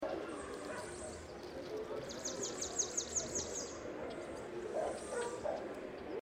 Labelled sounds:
Barbados Bullfinch (Loxigilla barbadensis)
- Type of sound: song
- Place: Durants, Saint James, Barbados
- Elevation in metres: 20
- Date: 2019-08-31 16:00